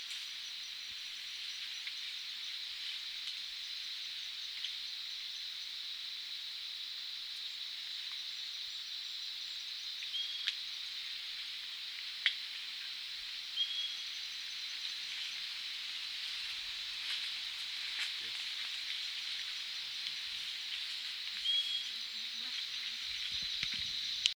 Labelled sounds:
Purple-throated Euphonia (Euphonia chlorotica)
- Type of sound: song